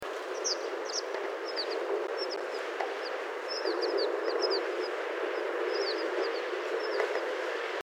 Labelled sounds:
Horned Lark (Eremophila alpestris)
- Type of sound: call, calls of three flushed birds
- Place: Ameland, Netherlands
- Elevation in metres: 0
- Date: 2010-10-09 08:46